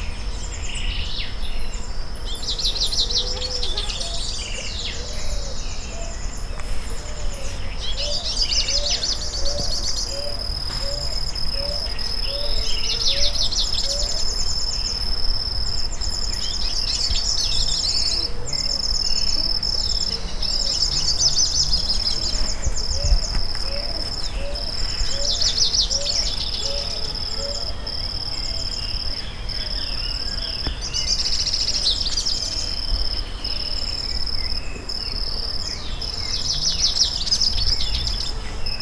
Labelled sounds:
Hooded Siskin (Spinus magellanicus)